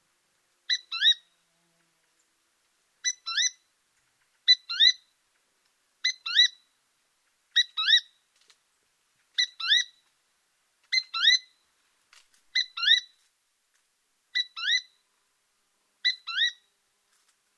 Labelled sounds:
Rufous Spinetail (Synallaxis unirufa)